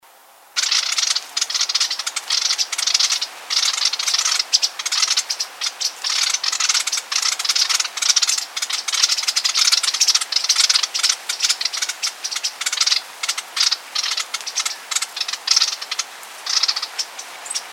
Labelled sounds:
Peruvian Wren (Cinnycerthia peruana)
- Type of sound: call
- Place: Rio Chido Trail above La Florida, Amazonas, Peru
- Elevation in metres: 2800
- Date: 2005-07-12 11:30